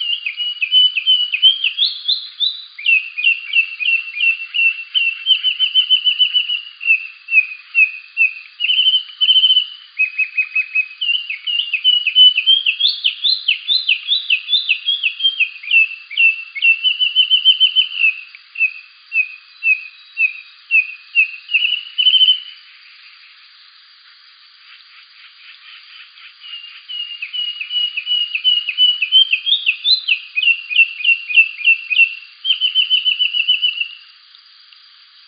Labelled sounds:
Bearded Scrub Robin (Cercotrichas quadrivirgata)
- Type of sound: song